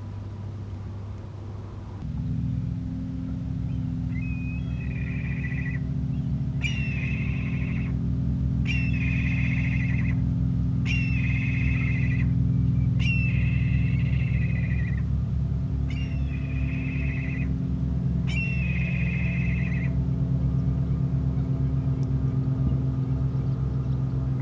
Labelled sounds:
Black Kite (Milvus migrans)
- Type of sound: call